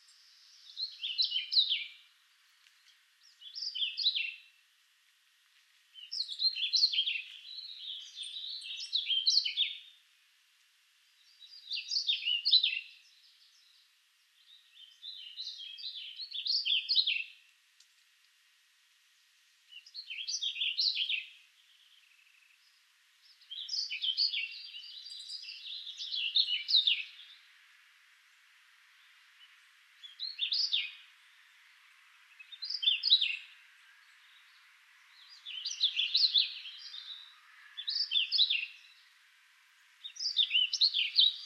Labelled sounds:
Warbling Vireo (Vireo gilvus)
- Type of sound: song